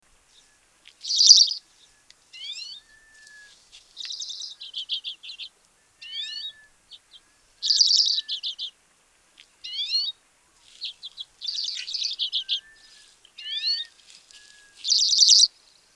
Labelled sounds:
Arctic Redpoll (Acanthis hornemanni)
- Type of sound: song
- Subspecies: exilipes
- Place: Cape Nome, Nome Census Area, Alaska, United States
- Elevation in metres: 100
- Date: 2013-05-22 14:00
- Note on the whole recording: individual #4. Natural vocalization; song from a bird perched with a group of four or five birds in a patch of willows not far off the ocean, surrounded by wet tundra. In this cut the first 25 seconds are from the group perched, with the focus on a male bird, and afterwards they all take off and multiple birds vocalize in flight. All of the birds in this group visually confirmed as Hoary